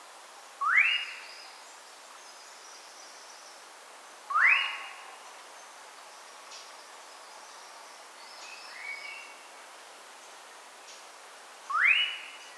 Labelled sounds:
Fülleborn's Boubou (Laniarius fuelleborni)
- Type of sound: call
- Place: Dibililo camp, Mafwemiro forest, Mpwapwa, Dodoma Region, Tanzania
- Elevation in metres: 1972
- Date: 2019-06-07 08:00